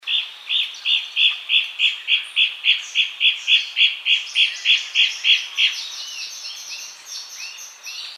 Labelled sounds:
Black-billed Scythebill (Campylorhamphus falcularius)
- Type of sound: song
- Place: Balbina Forest, Bahia, Brazil
- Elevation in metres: 800
- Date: 2011-08-09